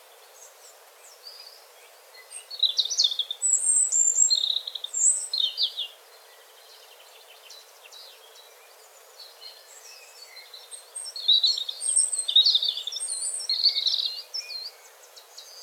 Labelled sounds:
European Robin (Erithacus rubecula)